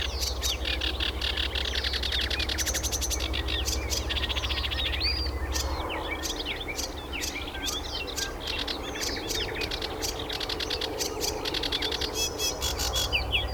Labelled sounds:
Sedge Warbler (Acrocephalus schoenobaenus)
- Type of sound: song